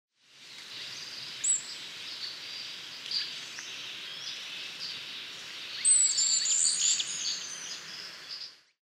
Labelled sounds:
Usambara Weaver (Ploceus nicolli)
- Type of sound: call
- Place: Magamba forest reserve, Tanga, Tanzania
- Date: 2019-11-02 09:00